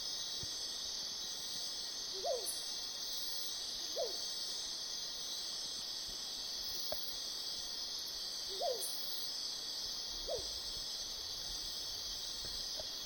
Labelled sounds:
Mottled Owl (Strix virgata)
- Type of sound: call
- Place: TCU Research Station, Costa Rica
- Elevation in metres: 700
- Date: 2011-05-20 04:00
- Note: Secondary forest, unseen. Cut out some dead space between calls